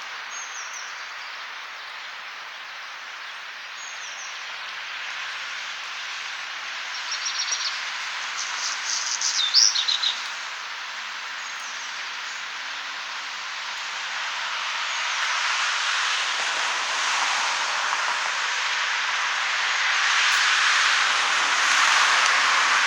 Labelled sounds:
Black Redstart (Phoenicurus ochruros)
- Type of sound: song